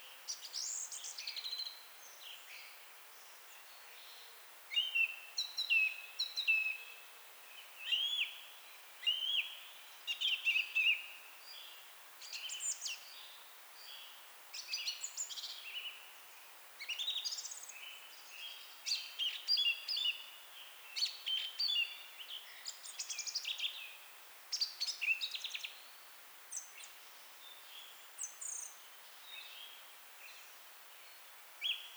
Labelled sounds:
Song Thrush (Turdus philomelos)
- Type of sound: song